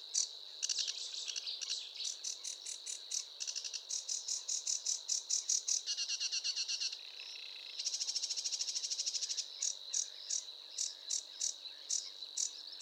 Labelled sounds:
Sedge Warbler (Acrocephalus schoenobaenus)